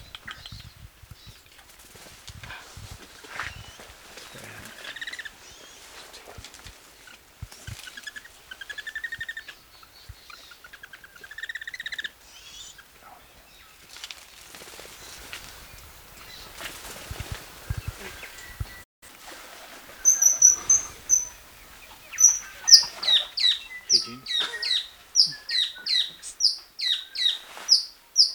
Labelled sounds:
South Island Saddleback (Philesturnus carunculatus)